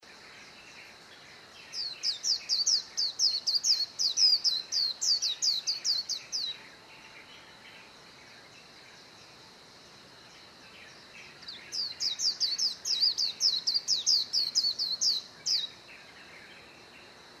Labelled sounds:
Swinhoe's White-eye (Zosterops simplex)
- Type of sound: song
- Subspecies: simplex
- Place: Xindian District (near Taipei), New Taipei City, Taiwan
- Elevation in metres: 20
- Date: 2014-06-02 04:55